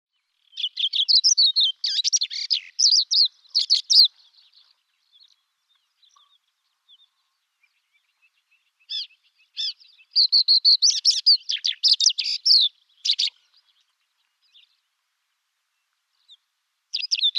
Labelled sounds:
Athi Short-toed Lark (Alaudala athensis)